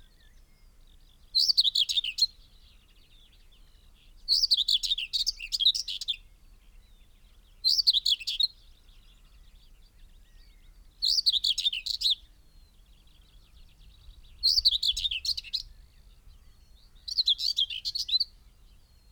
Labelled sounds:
Common Whitethroat (Curruca communis)
- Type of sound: song